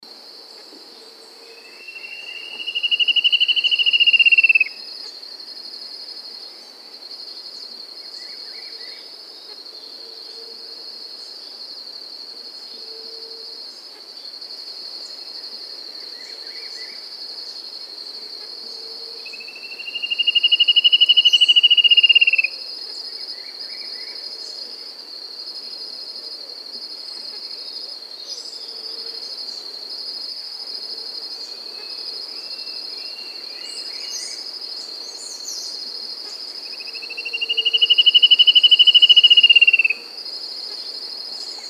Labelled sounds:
Spot-backed Antshrike (Hypoedaleus guttatus)
- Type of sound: song
- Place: Fazenda Colorado, Londrina - PR, Brazil
- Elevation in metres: 500
- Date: 2014-10-16 07:38